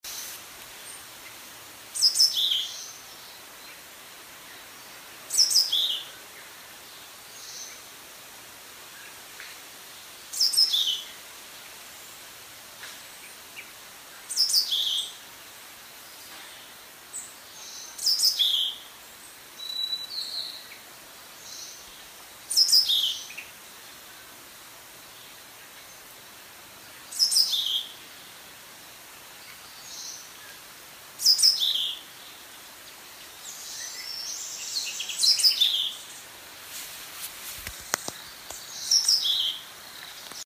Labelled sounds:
Yellow-throated Euphonia (Euphonia hirundinacea)
- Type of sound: song
- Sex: male
- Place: Hotel El Bosque, Monteverde, Puntarenas, Costa Rica
- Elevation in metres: 1400
- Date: 2016-07-30 06:30
- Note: Amplified and high pass filter with Audacity